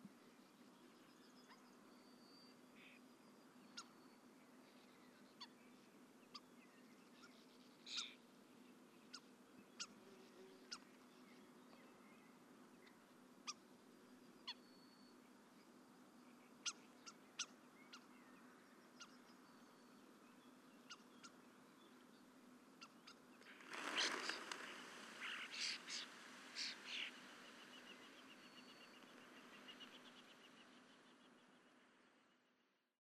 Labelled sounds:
Common Starling (Sturnus vulgaris)
- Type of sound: call